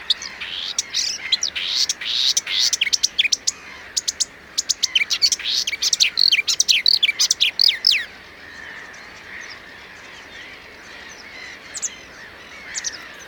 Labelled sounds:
Marsh Warbler (Acrocephalus palustris)
- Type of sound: song